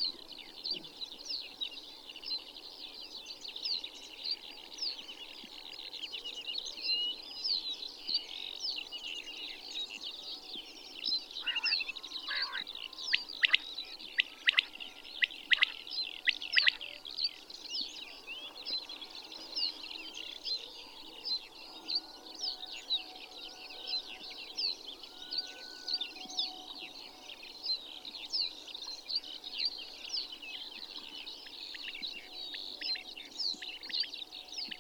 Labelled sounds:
Common Quail (Coturnix coturnix)
- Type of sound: song